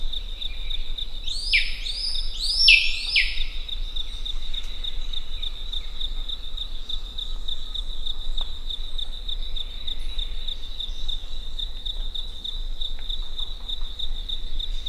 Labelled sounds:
Cinnamon-vented Piha (Lipaugus lanioides)
- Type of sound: song
- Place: Macarani, Bahia, Brazil
- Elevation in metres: 320
- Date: 2016-09-18 07:30